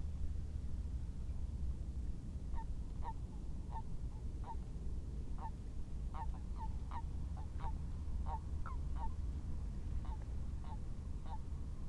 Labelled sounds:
Common Toad (Bufo bufo)
- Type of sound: advertisement call